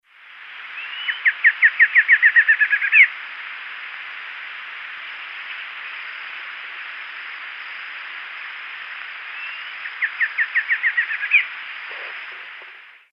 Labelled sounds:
Barred Antshrike (Thamnophilus doliatus)
- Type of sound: song
- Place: Establecimiento Los Picasos, Tres Marias, Formosa, Argentina
- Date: 2005-02-10